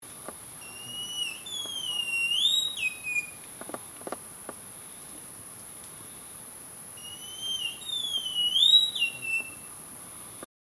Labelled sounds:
Foothill Schiffornis (Schiffornis aenea)
- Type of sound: song
- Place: Sendero El Fin del Mundo, Mocoa, Putumayo, Colombia
- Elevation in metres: 1210
- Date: 2016-02-29 09:00
- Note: Apparently the VERY FIRST record (and recordings confirming it) of this species for Colombia on a birding trip to Putumayo by Juan David Ramirez, Margarita Nieto, Paul Betancur, Daniel Piedrahita, Rodrigo Gaviria, and Luis Miguel Renjifo guided by Brayan Coral Jaramillo and Julian Pantoja. Aparentemente el primer registro (y las primeras grabaciones confirmándolo) de esta especie en Colombia obtenidas en un viaje de pajareo al Putumayo por Juan David Ramirez, Margarita Nieto, Paul Betancur, Daniel Piedrahita, Rodrigo Gaviria, y Luis Miguel Renjifo guiados por Brayan Coral Jaramillo y Julian Pantoja. (Audio captured from video using Adobe Audition / Audio capturado de video usando Adobe Audition)